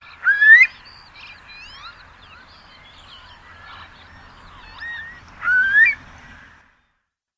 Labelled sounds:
Eurasian Curlew (Numenius arquata)
- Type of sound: call
- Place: Vuontee, Laukaa, Central Finland, Finland
- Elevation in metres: 90
- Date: 2008-04-17 07:00